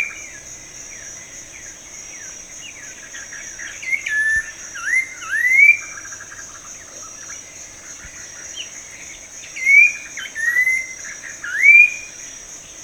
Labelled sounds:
Tanzanian Illadopsis (Illadopsis distans)
- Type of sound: song